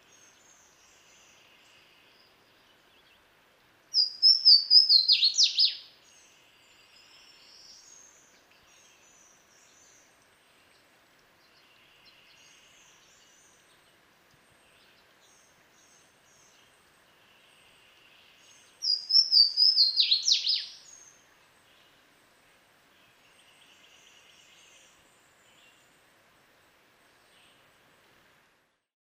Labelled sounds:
Louisiana Waterthrush (Parkesia motacilla)
- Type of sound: song